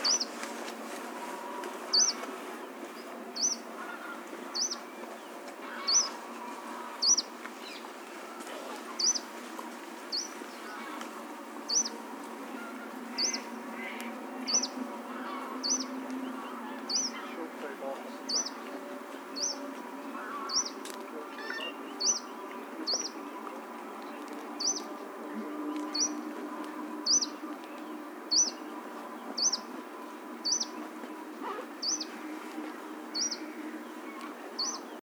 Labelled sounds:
Brooks's Leaf Warbler (Phylloscopus subviridis)
- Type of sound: call